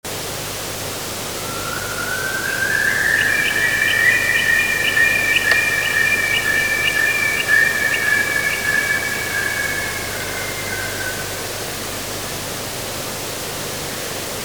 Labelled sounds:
Eurasian Curlew (Numenius arquata)
- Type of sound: flight call, nocturnal flight call, song
- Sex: male
- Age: adult
- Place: Sgeith Chùrr, Highland, Scotland, United Kingdom
- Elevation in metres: 220
- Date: 2020-04-06 00:42
- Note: Flyover displaying during a nocmig session